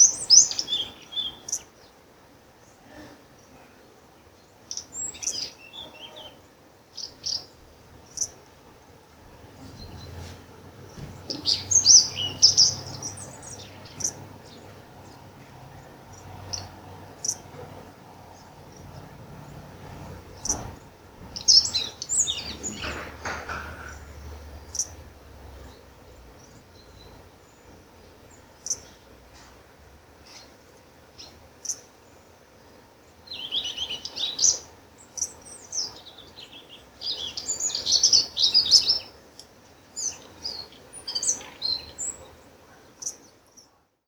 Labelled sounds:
Common Redstart (Phoenicurus phoenicurus)
- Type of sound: song